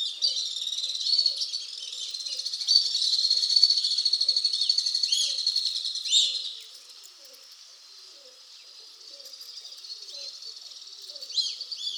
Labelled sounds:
Alpine Swift (Tachymarptis melba)